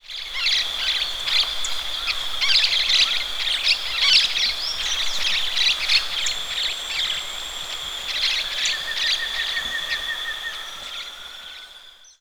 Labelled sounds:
Pileated Parrot (Pionopsitta pileata)
- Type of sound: flight call
- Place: Guaraní, Misiónes, Argentina
- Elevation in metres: 360
- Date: 2018-04-29 08:00
- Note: Dos individuos en vuelo a mucha altura. Biosfera Yaboti. Selva Atlántica Interior